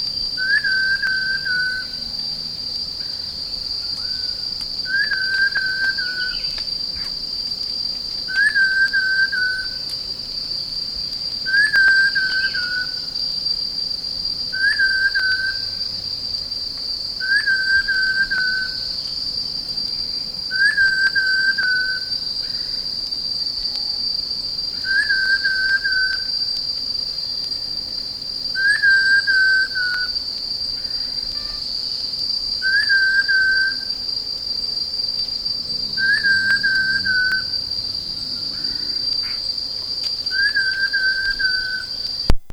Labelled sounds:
Large Wren-Babbler (Turdinus macrodactylus)
- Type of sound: song